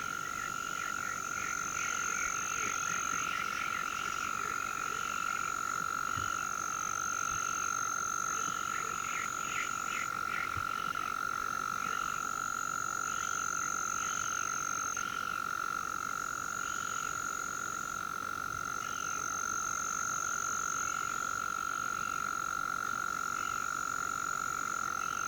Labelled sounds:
European mole cricket (Gryllotalpa gryllotalpa)
- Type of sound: calling song